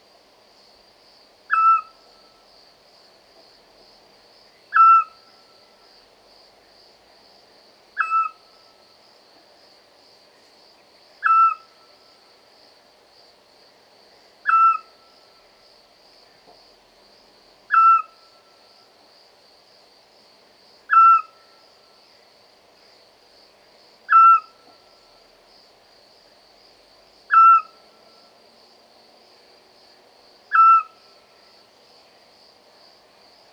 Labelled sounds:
Eurasian Scops Owl (Otus scops)
- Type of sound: song